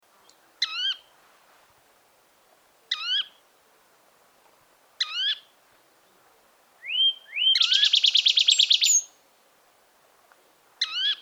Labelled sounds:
Cinnamon Bracken Warbler (Bradypterus cinnamomeus)
- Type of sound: call, song
- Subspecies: cinnamomeus
- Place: Dinsho, Bale Mnts, Ethiopia
- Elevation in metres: 3200
- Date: 2015-12-13